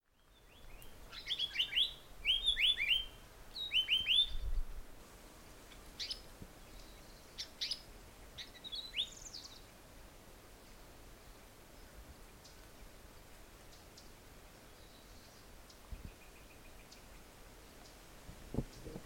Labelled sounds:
African Paradise Flycatcher (Terpsiphone viridis)
- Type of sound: call, song
- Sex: male
- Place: Ayn Hamran, Dhofar, Oman
- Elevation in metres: 90
- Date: 2018-12-03 13:00
- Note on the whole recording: Call and song of adult male in response to playback, very inquisitive and flying in close. However, only calling or singing for short bursts. Same bird as featured in XC445339